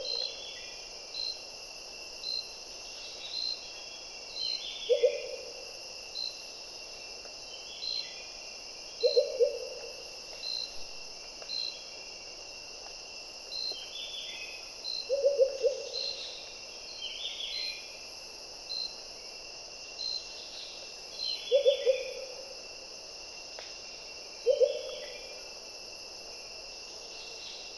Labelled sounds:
Black-faced Coucal (Centropus melanops)
- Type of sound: song